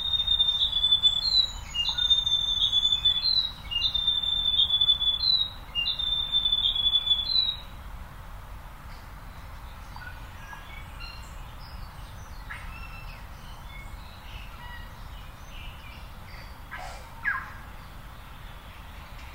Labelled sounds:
Grey Gerygone (Gerygone igata)